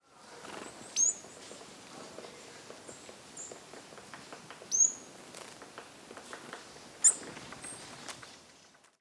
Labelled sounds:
Coal Tit (Periparus ater)
- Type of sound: call
- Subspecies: phaeonotus
- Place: Naharkhoran trail, Gorgan, Golestan Province, Iran
- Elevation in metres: 950
- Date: 2019-11-22 15:45